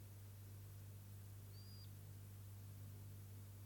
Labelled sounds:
Common Sandpiper (Actitis hypoleucos)
- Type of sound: nocturnal flight call
- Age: adult
- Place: Rùm, Highland Council, Scotland, United Kingdom
- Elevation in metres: 10
- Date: 2021-04-24 23:17